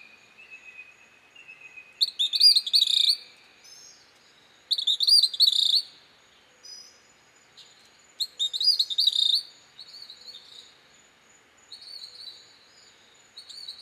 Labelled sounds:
Grey Kingbird (Tyrannus dominicensis)
- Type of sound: dawn song